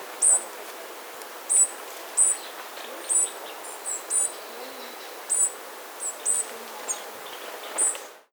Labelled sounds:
Blue-capped Tanager (Sporathraupis cyanocephala)
- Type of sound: call
- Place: Los Robles La Paz, Cesar, Colombia
- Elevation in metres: 2700
- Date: 2018-12-10 10:30